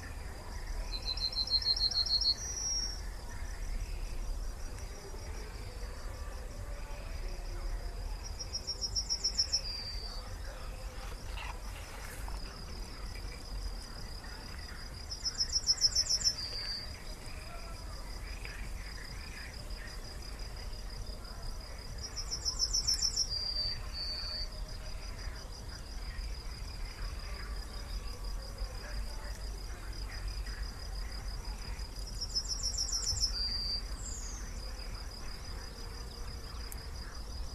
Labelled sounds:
Yellowhammer (Emberiza citrinella)
- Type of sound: song